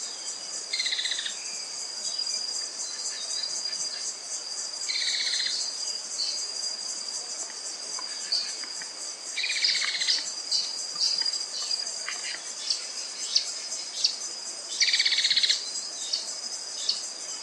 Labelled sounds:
Eye-ringed Tody-Tyrant (Hemitriccus orbitatus)
- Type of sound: song
- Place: Reserva Biológica das Perobas, Tuneiras do Oeste, Brazil
- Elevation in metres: 500
- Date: 2020-02-09 06:30